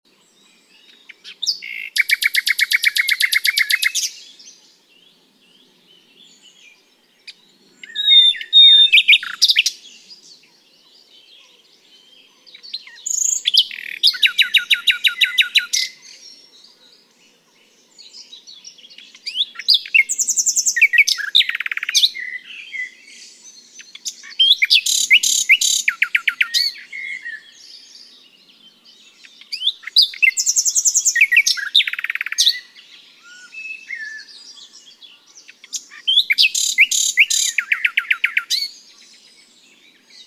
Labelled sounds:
Common Nightingale (Luscinia megarhynchos)
- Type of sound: song
- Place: Laakse Strand, Zeewolde, Netherlands
- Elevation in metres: 0
- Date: 2009-05-23 07:00